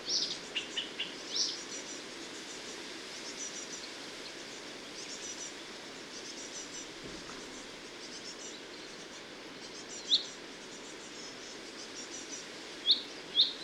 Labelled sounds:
Blyth's Reed Warbler (Acrocephalus dumetorum)
- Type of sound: song